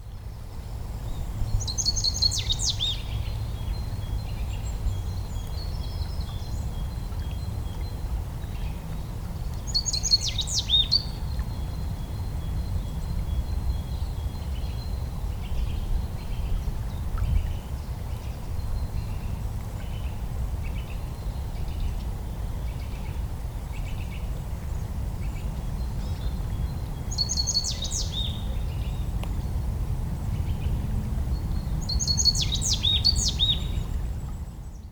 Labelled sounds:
Marsh Tit (Poecile palustris)
- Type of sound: song
- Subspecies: palustris
- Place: France Lac de Divonne, Ain, France
- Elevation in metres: 460
- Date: 2013-04-01 11:30